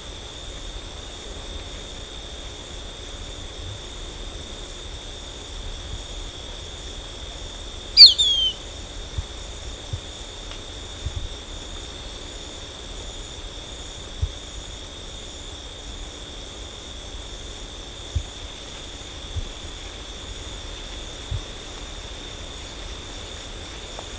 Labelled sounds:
Plumbeous Kite (Ictinia plumbea)
- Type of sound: call